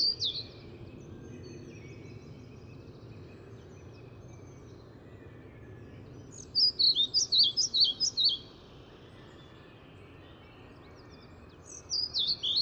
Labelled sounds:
European Pied Flycatcher (Ficedula hypoleuca)